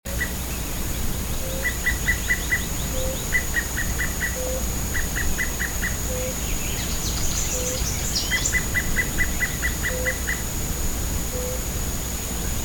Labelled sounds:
Northern White-fringed Antwren (Formicivora intermedia)